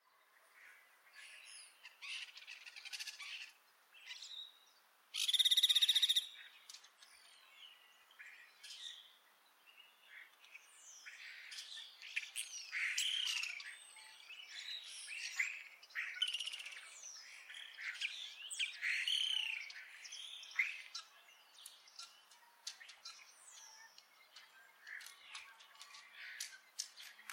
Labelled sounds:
Spotless Starling (Sturnus unicolor)
- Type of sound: song
- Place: Nouasseur (near Casablanca), Settat Province, Morocco
- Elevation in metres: 190
- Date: 2016-10-06 17:00
- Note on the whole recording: Several birds singing in a residential area